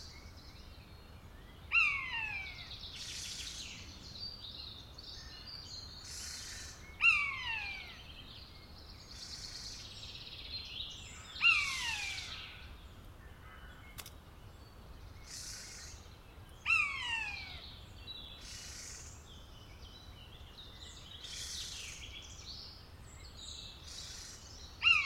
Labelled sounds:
Common Buzzard (Buteo buteo)
- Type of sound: call